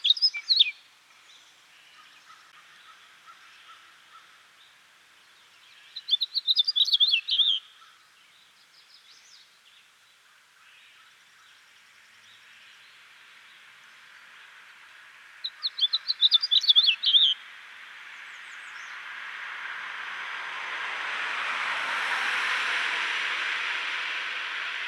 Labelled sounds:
House Finch (Haemorhous mexicanus)
- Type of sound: song